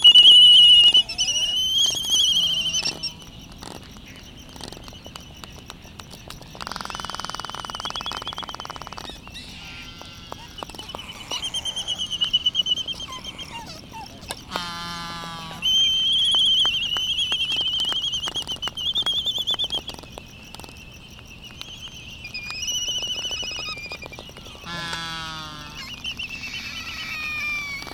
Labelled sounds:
Laysan Albatross (Phoebastria immutabilis)